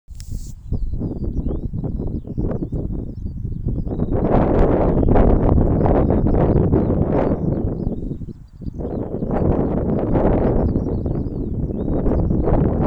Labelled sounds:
Eurasian Skylark (Alauda arvensis)
- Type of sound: song
- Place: Mjölby Municipality, Östergötlands län, Sweden
- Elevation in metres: 110
- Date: 2024-04-29 14:00